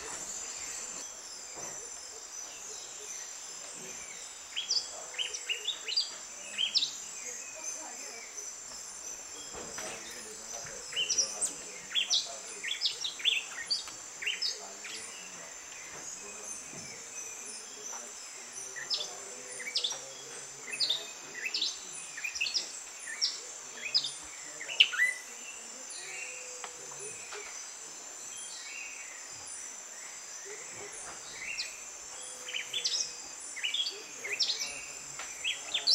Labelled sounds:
Riverside Wren (Cantorchilus semibadius)